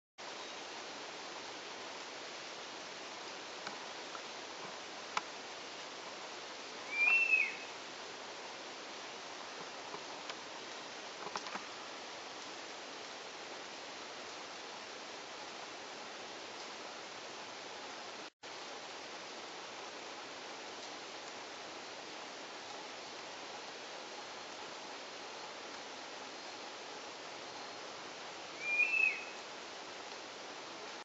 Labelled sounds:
Scaled Fruiteater (Ampelioides tschudii)
- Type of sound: song
- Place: DMI Cuchilla del san juan, Apia risaralda, Colombia
- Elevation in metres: 1900
- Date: 2012-11-15 12:00